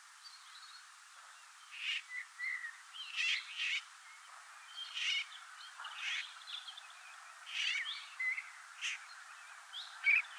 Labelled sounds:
Great Grey Shrike (Lanius excubitor)